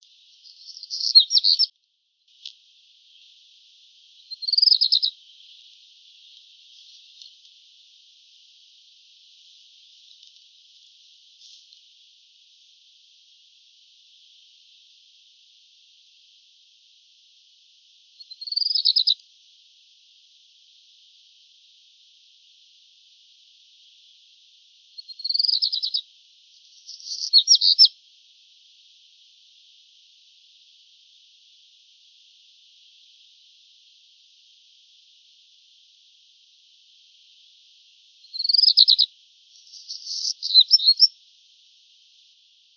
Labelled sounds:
Black Redstart (Phoenicurus ochruros)
- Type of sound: song
- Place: Frontera del Portalet, Huesca, Aragon, France
- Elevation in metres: 2200
- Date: 2013-06-12 13:00